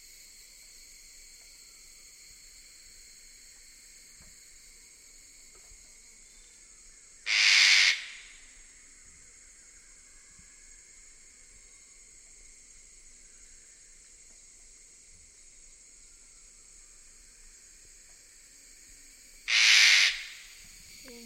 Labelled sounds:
Eclectus Parrot (Eclectus roratus)
- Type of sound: call